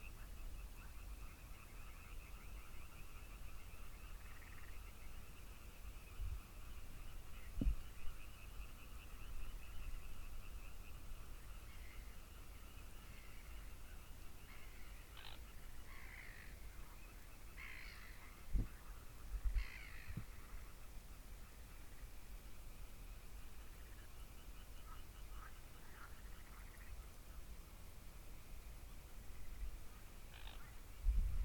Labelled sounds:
Baillon's Crake (Zapornia pusilla)
- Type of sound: call